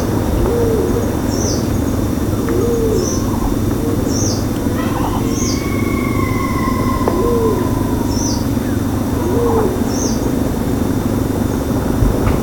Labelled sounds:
Philippine Megapode (Megapodius cumingii)
- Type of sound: song